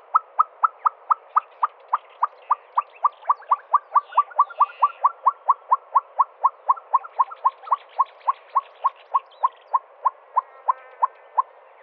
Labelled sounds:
Moustached Turca (Pteroptochos megapodius)